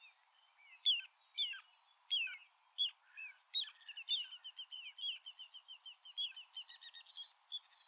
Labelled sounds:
Little Ringed Plover (Charadrius dubius)
- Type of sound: call
- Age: adult
- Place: Oder-Spree (near Spreenhagen), Brandenburg, Germany
- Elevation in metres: 40
- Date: 2023-06-11 05:32